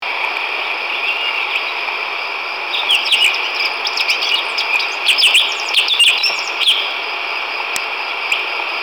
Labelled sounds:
Orange-bellied Leafbird (Chloropsis hardwickii)
- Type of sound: call
- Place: Sumprabum (near Hpunrang), Myitkyina, Kachin, Myanmar
- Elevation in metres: 240
- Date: 2009-02-04 16:00